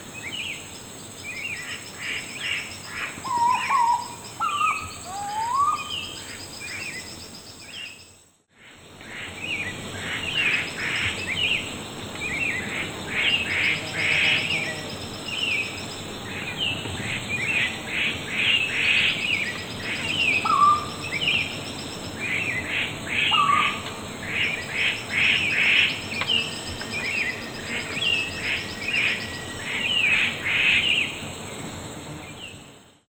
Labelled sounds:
Purple-throated Fruitcrow (Querula purpurata)